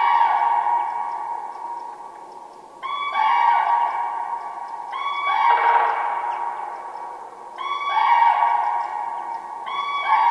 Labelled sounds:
Common Crane (Grus grus)